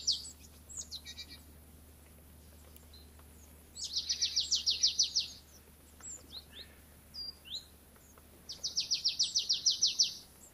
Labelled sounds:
Marsh Tit (Poecile palustris)
- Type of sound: song